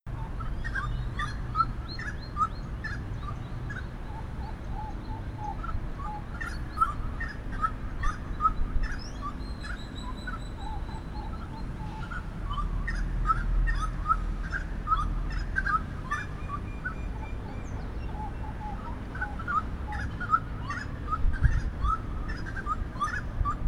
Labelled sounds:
Grey-cowled Wood Rail (Aramides cajaneus)
- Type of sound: song
- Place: Costa del Este, near Panama City, Panama
- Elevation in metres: 0
- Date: 2017-03-04 12:28
- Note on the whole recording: Singing midday from the bank of Rio Matias Hernandez, only about 150 m from a busy, 4-lane road. Traffic noise is evident